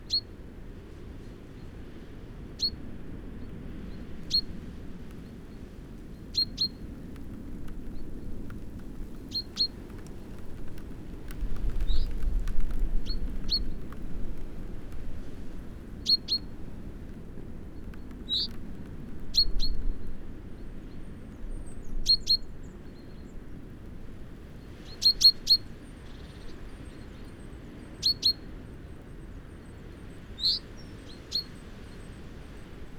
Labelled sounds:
Common Chaffinch (Fringilla coelebs)
- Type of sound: call
- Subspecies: coelebs
- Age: adult
- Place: Ryedale District (near Helperthorpe), North Yorkshire, England, United Kingdom
- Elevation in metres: 90
- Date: 2022-04-07 06:32
- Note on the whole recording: Chaffinch call ... not edited ... background noise ... raining